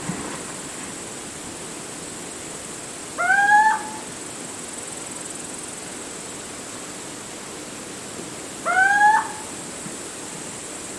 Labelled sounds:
Little Owl (Athene noctua)